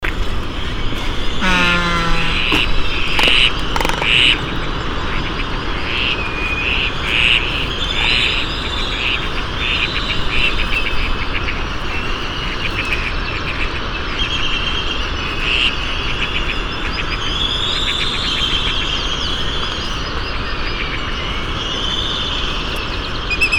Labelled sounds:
Laysan Duck (Anas laysanensis)
- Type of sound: call
- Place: United States Sand Island Midway Atoll, United States
- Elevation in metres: 10
- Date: 2012-03-18 11:25